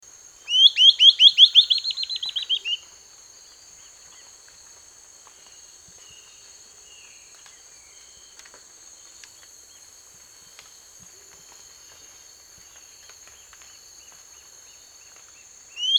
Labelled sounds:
Bicolored Antbird (Gymnopithys bicolor)
- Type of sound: song
- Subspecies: aequatorialis
- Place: Playa de Oro, Esmeraldas, Ecuador
- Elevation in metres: 250
- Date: 2010-07-13 09:00
- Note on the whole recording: song without terminal churrs